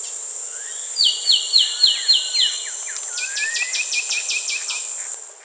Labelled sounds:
Pale-eyed Blackbird (Agelasticus xanthophthalmus)
- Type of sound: song
- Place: Peru Cocha Cashu Biological Station, Manu National Park, Peru
- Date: 2001-09-25